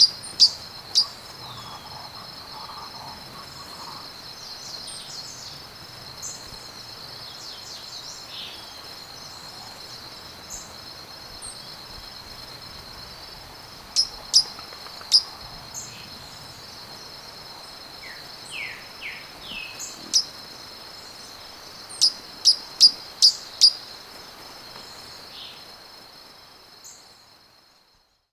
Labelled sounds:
Brown Violetear (Colibri delphinae)
- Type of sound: song